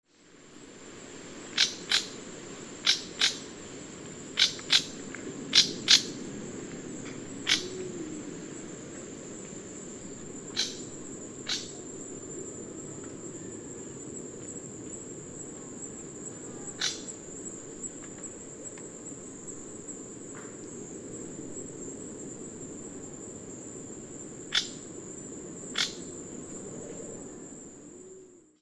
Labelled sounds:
Rarotonga Monarch (Pomarea dimidiata)
- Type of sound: call
- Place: Coastal Rainforest, Lake Te Roto area, Atiu, Cook Islands, New Zealand
- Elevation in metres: 20
- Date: 2012-07-30 17:03
- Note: Same bird as XC 110953. Grey (=adult) bird moving about in top strata of coastal rainforest.Recording equipment: Telinga Pro 7 Stereo Dat Mic, Sound devices 702